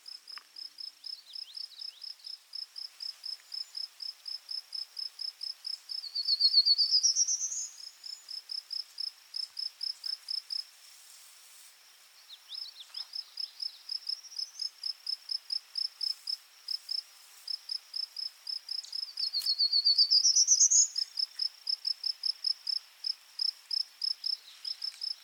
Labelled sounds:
Prairie Warbler (Setophaga discolor)
- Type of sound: song